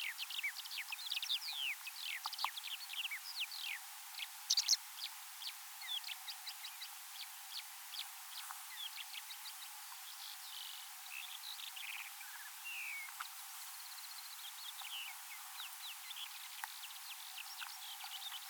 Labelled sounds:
Calandra Lark (Melanocorypha calandra)
- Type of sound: song